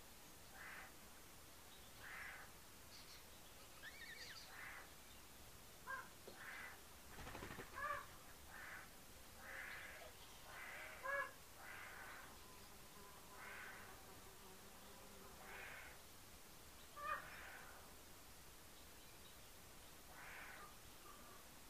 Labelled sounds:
Lesser Kestrel (Falco naumanni)